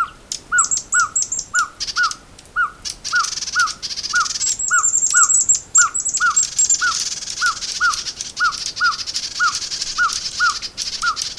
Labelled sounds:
Mountain Pygmy Owl (Glaucidium gnoma)
- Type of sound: song